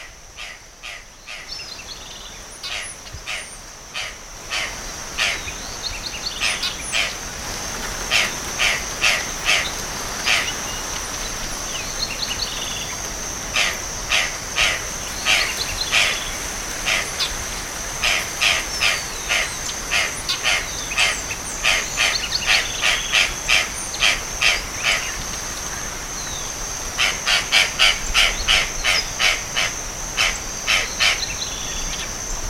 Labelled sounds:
Purplish Jay (Cyanocorax cyanomelas)
- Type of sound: call
- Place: Pilcomayo, Formosa, Argentina
- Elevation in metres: 80
- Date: 2018-04-17 10:00